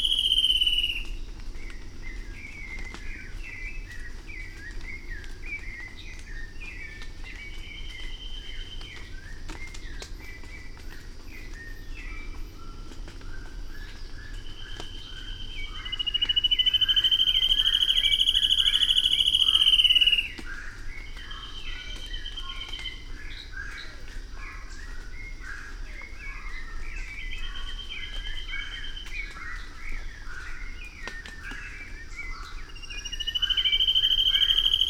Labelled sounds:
Spot-backed Antshrike (Hypoedaleus guttatus)
- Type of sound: song